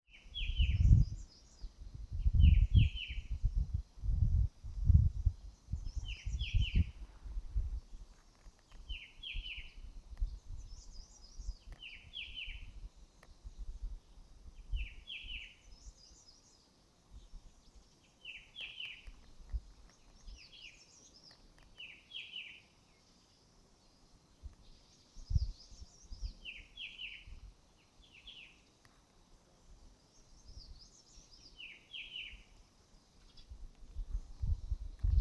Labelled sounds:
Blyth's Shrike-babbler (Pteruthius aeralatus)
- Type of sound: call, song
- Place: Tashiding, West Sikkim, India
- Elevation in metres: 1400
- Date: 2017-05-29 06:07